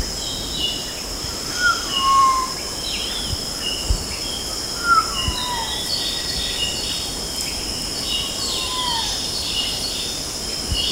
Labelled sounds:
Dark-throated Oriole (Oriolus xanthonotus)
- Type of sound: song